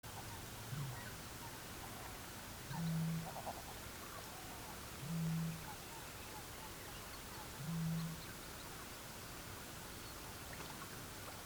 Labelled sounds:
Eurasian Bittern (Botaurus stellaris)
- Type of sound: song
- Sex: male
- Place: Priyutnoye, Priyutnenskiy rayon, Respublika Kalmykiya, Russian Federation
- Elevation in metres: 20
- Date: 2017-04-14 02:30